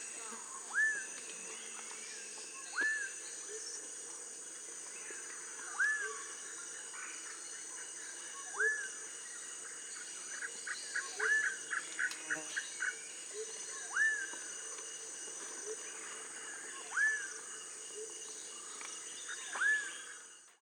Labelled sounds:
Western Oriole (Oriolus brachyrynchus)
- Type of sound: song